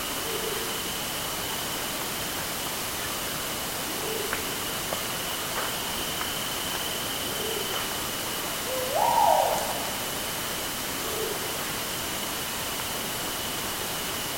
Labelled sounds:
African Wood Owl (Strix woodfordii)
- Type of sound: call